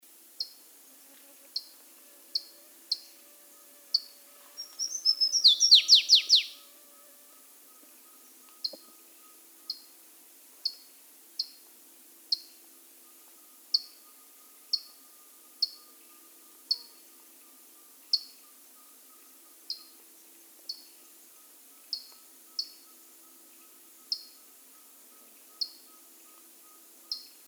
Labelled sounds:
Flavescent Warbler (Myiothlypis flaveola)
- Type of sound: call, song
- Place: Pousada Caiman, Forest patch, Matto Grosso do Sul state, Brazil
- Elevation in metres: 190
- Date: 2006-03-16 09:25
- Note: Song (after playback) from understory of short-stature semi-deciduous woodland with bamboo understory. Perched about 2m up